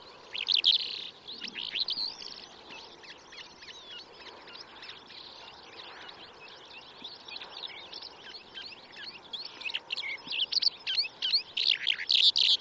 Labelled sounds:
Calandra Lark (Melanocorypha calandra)